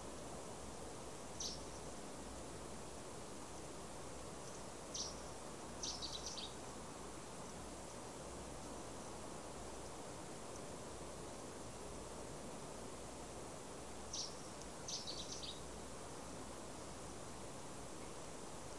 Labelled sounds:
Cetti's Warbler (Cettia cetti)
- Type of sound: song